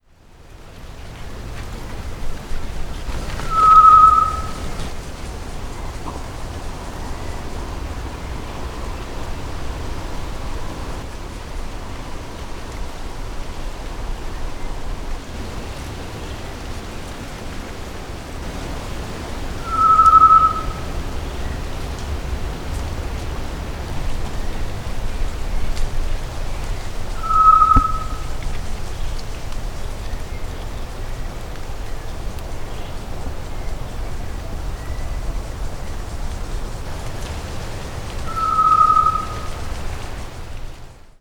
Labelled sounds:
Solitary Tinamou (Tinamus solitarius)
- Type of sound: call
- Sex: female
- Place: Serra da Cantareira State Park. São Paulo, Brazil
- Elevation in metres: 900
- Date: 1999-10-16 11:00